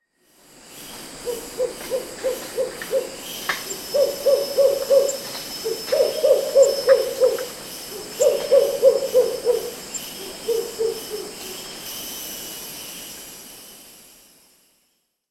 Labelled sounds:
White-crowned Hornbill (Berenicornis comatus)
- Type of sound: song
- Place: Kubah National Park, near Kuching, Sarawak, Malaysia
- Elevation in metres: 280
- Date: 2015-07-17 07:30